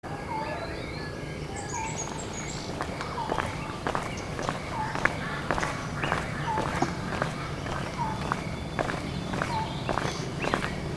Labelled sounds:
Scarlet-backed Flowerpecker (Dicaeum cruentatum)
- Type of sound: song
- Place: Lăk, Đắk Lắk, Vietnam
- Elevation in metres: 500
- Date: 2015-12-27 08:30